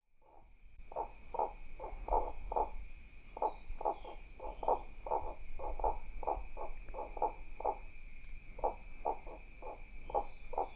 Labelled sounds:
Rote Boobook (Ninox rotiensis)
- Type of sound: song
- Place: Bolatena, Northern Roti, Indonesia
- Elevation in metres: 10
- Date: 2016-10-08 04:30